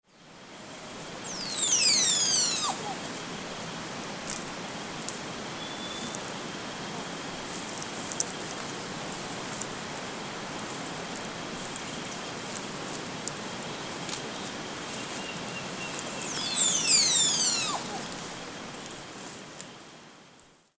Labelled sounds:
Crested Oropendola (Psarocolius decumanus)
- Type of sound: canto
- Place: Rio São Francisco - parte baixa, Sao Roque de Minas-MG, Minas Gerais, Brazil
- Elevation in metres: 830
- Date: 2017-07-20 08:05
- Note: habitat:Cerrado - Mata Ciliar; recorder:Sony PCM-M10; microphone:TeleMike - ATR55; volume setting:??; weather:Ensolarado